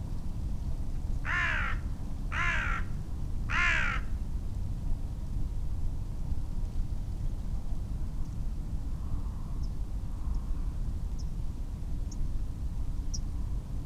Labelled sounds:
Carrion Crow (Corvus corone)